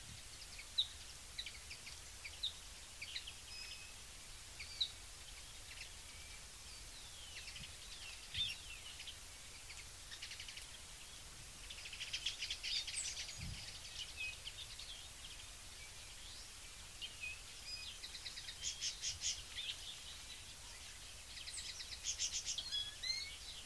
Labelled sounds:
Common Linnet (Linaria cannabina)